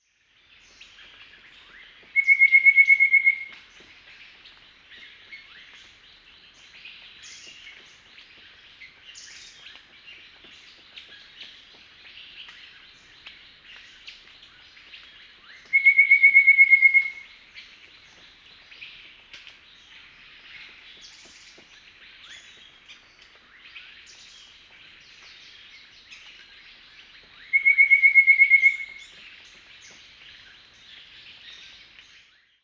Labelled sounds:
Rufous-fronted Babbler (Cyanoderma rufifrons)
- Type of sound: song
- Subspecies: obscurum
- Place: Thi Nuey Station, Thung Yai Naresuan Wildlife Sanctuary, Thailand
- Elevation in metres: 800
- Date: 2017-12-08 07:00